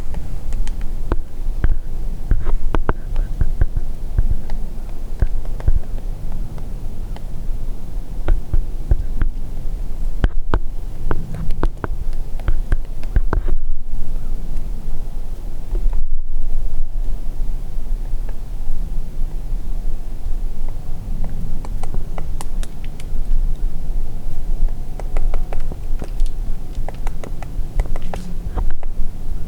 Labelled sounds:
Hairy Woodpecker (Leuconotopicus villosus)
- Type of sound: call
- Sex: female
- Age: adult
- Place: 11th Road, Ford River Township (near Escanaba), Delta County, Michigan, United States
- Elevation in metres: 190
- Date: 2022-11-18 09:30
- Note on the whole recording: Unmodified recording. Female Hairy Woodpecker foraging on trunk of deciduous tree, causing loose bark to fall. She remained mostly in one area of the same tree for several minutes from the beginning of the recording. She was clearly not excavating, just looking for food. The first PEEK call was made after she left the trunk and started to hitch her way up a branch where she foraged quietly for a while. Then she gave a series of about 10 PEEKS immediately after flying to another tree. Temperature was about 19 degrees F, and it was sunny with calm winds